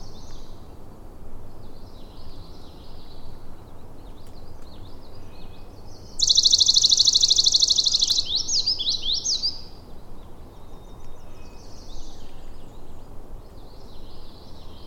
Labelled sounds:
Swamp Sparrow (Melospiza georgiana)
- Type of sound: song